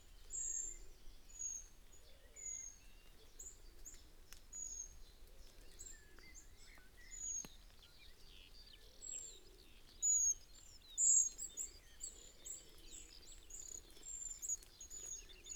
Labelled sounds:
Eurasian Treecreeper (Certhia familiaris)
- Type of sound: call
- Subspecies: britannica
- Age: juvenile
- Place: Ryedale District (near West Lutton), North Yorkshire, England, United Kingdom
- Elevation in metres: 100
- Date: 2021-07-04 07:19